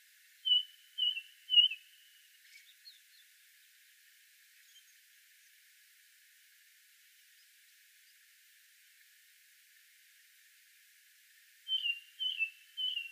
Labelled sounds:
Ring Ouzel (Turdus torquatus)
- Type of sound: song